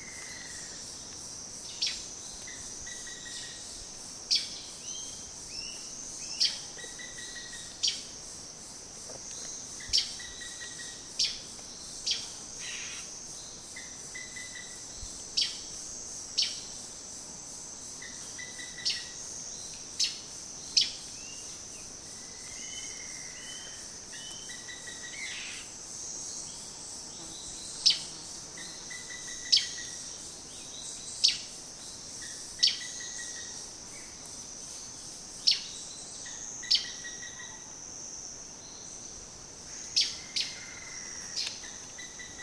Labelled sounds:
Black-chinned Antbird (Hypocnemoides melanopogon)
- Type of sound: call